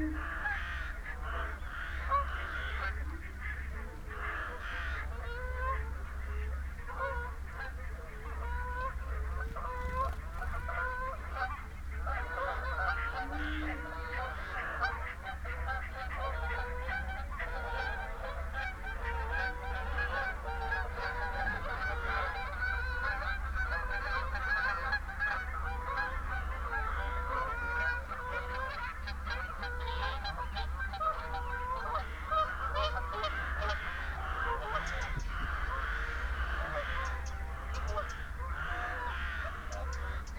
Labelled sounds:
Rook (Corvus frugilegus)